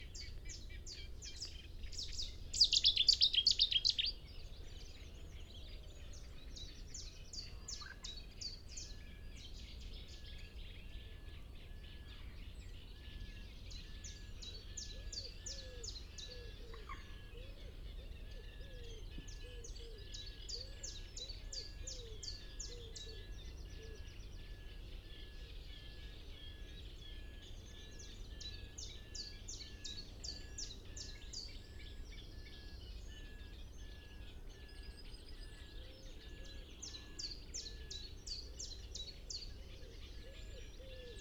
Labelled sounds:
Cetti's Warbler (Cettia cetti)
- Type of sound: song
- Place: Mendip District, Somerset, England, United Kingdom
- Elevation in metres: 0
- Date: 2017-05-13 07:16
- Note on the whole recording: Cetti's warbler song ... not filtered ... parabolic ... background noise